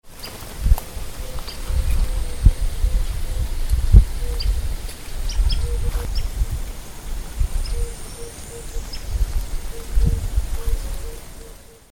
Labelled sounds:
Little Bee-eater (Merops pusillus)
- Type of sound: call
- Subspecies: pusillus
- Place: Mount Barclay, Liberia
- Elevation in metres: 25
- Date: 2011-02-19 17:00